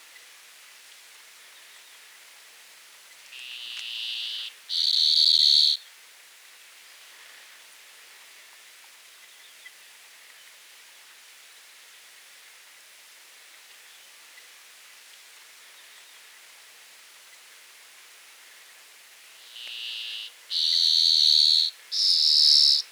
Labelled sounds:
Plain-colored Seedeater (Catamenia inornata)
- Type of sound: song